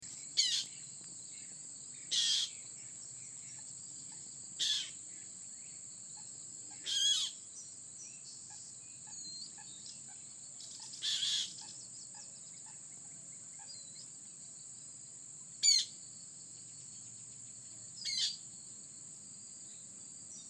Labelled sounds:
Virginia Rail (Rallus limicola)
- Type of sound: alarm call, call
- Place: Havasu National Wildlife Refuge, Mohave Valley, Mohave County, Arizona, United States
- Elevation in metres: 140
- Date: 2014-05-27 09:00
- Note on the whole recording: This recording was taken immediately following XC179975. The recording begins with one bird doing a drawn out high pitched sort of screech call with a few high-pitched 'tick-it's mixed in. At ~1:48 a second bird starts calling and the two birds call back and forth with similar harsh screechy calls. The main two birds calling were about 15-20 ft apart and I was about 10-15 ft from the birds